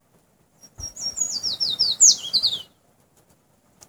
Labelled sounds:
Mangrove Warbler (Setophaga petechia)
- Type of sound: song
- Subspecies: bryanti
- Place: Graham's Cay, Guanaja, Honduras
- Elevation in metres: 0
- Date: 2015-05-25 11:00